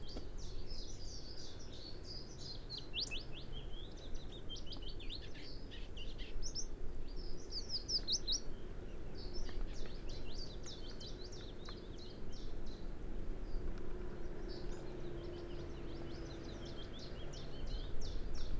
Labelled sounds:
Willow Warbler (Phylloscopus trochilus)
- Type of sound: call, song
- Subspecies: trochilus
- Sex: male
- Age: adult
- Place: Ryedale District (near West Lutton), North Yorkshire, England, United Kingdom
- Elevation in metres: 100
- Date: 2022-04-13 08:42